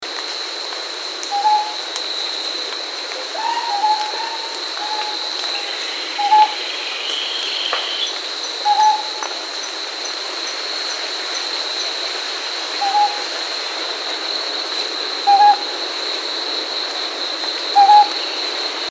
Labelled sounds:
Ryukyu Scops Owl (Otus elegans)
- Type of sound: song
- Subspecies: elegans
- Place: Oku area, Kunigami, Okinawa Prefecture, Japan
- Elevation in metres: 190
- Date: 2013-06-13 20:12